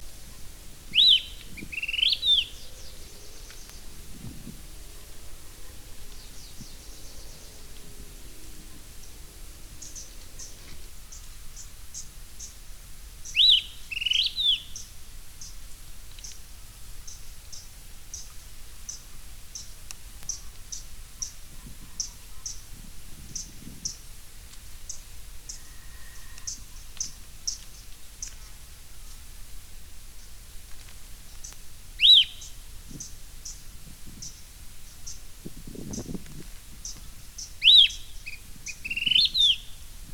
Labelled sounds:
Pileated Flycatcher (Xenotriccus mexicanus)
- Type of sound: song
- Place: Teotitlan, Oaxaca, Mexico
- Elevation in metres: 1500
- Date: 2001-03-21 09:30
- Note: ID certainty 100%. (Archiv. tape 125 side B track 39 seq. B)